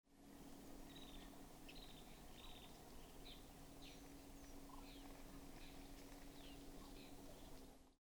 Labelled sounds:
Snow Bunting (Plectrophenax nivalis)
- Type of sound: call
- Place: Akcja Siemianowka Bird Ringing Station (near Siemianowka), Podlaskie Voivodeship, Poland
- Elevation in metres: 150
- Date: 2020-10-31 06:00